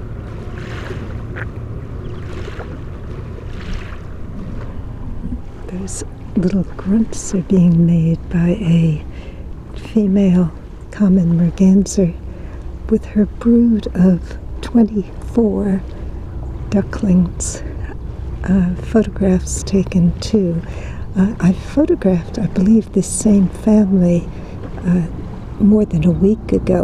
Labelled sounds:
Common Merganser (Mergus merganser)
- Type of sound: call